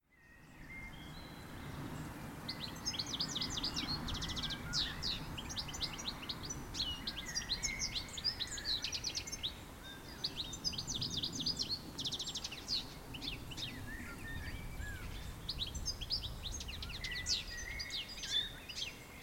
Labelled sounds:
European Goldfinch (Carduelis carduelis)
- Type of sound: song
- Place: Naturpark Stromberg-Heuchelberg, Baden-Württemberg, Germany
- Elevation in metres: 300
- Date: 2016-04-17
- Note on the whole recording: Perched on top of a tree. Fruit orchard at the edge of deciduous forest